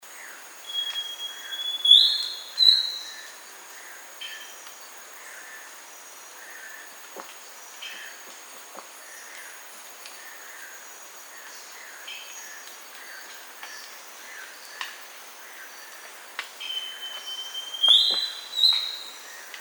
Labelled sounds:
Northern Schiffornis (Schiffornis veraepacis)
- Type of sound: song
- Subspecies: rosenbergi
- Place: Reserva Mangaloma, Pichincha, Ecuador
- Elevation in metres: 830
- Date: 2010-06-05 11:14